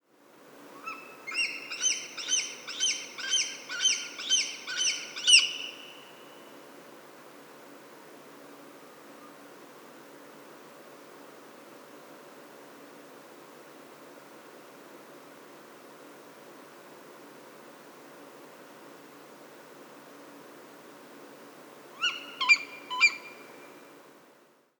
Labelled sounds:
Tawny Owl (Strix aluco)
- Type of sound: call
- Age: adult
- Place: Nävekvarn, Nyköping Municipality, Södermanlands län, Sweden
- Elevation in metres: 40
- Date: 2022-01-26 05:20